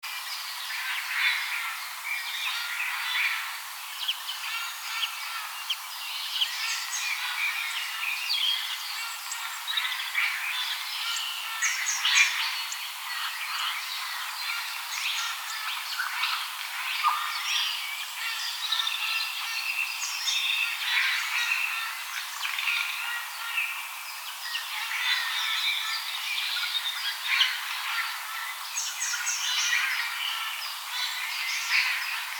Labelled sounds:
Eurasian Jay (Garrulus glandarius)
- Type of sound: spring call
- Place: Augsburg, Siebentischwald, (ObgaWe), Germany
- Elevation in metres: 500
- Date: 2012-03-24
- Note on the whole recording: A group of Eurasian Jay moves through mixed forest